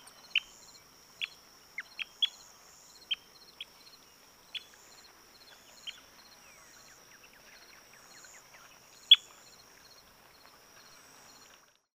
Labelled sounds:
Wilson's Plover (Charadrius wilsonia)
- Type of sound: call